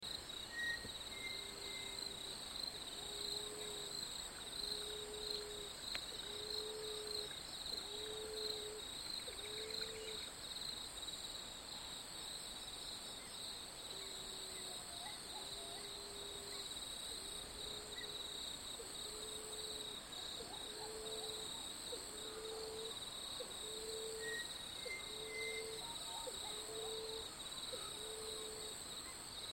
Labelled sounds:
Pacific Emerald Dove (Chalcophaps longirostris)
- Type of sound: call
- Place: Bilambil Heights, New South Wales, Australia
- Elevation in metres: 20
- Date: 2014-12-31 08:00